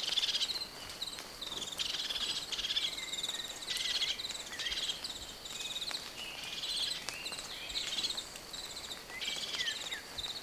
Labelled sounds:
European Crested Tit (Lophophanes cristatus)